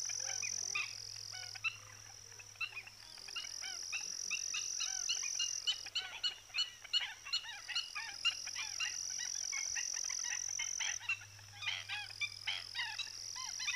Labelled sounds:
Black-winged Stilt (Himantopus himantopus)